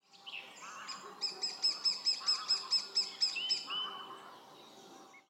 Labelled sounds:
Lesser Spotted Woodpecker (Dryobates minor)
- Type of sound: call
- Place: Gmina Urszulin (near Wólka Wytycka), Włodawa County, Lublin Voivodeship, Poland
- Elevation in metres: 170
- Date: 2024-03-21 06:30